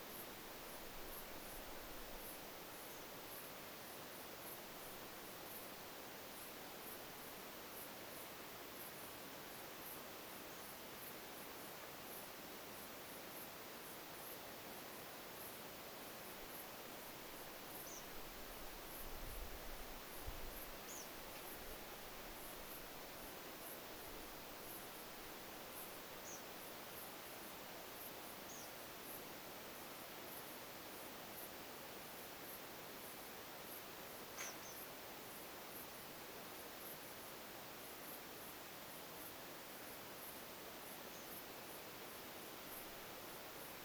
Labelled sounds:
Tree Pipit (Anthus trivialis)
- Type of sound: nocturnal flight call
- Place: Portland Bill Bird Observatory, Dorset, England, United Kingdom
- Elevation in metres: 20
- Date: 2021-09-15 2:34
- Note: Autonomous NFC recording. Recorded in the garden of the observatory, surrounded by coastal scrubland. No edits, recorded using Olympus LS-P1